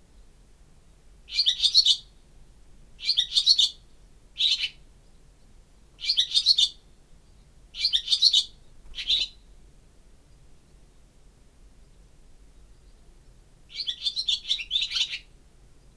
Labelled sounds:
Barn Swallow (Hirundo rustica)
- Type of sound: call